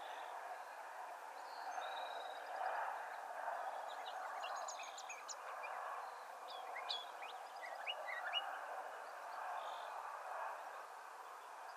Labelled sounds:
Curve-billed Thrasher (Toxostoma curvirostre)